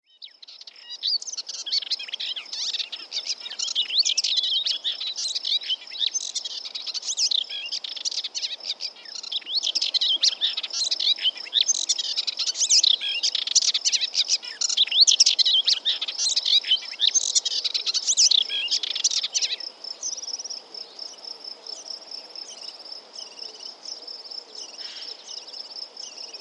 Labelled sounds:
Melodious Warbler (Hippolais polyglotta)
- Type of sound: song
- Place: A Lama longa, Feces de Abaixo, Verín, Galicia, Spain
- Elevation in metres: 380
- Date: 2022-05-13 20:30
- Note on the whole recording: Perched in a willow